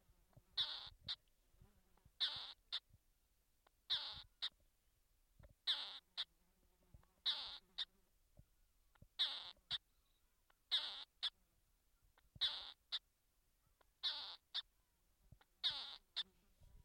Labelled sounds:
European Storm Petrel (Hydrobates pelagicus)